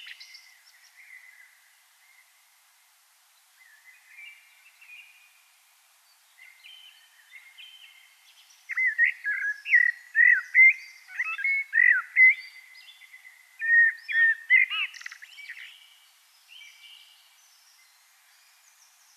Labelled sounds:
Common Blackbird (Turdus merula)
- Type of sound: song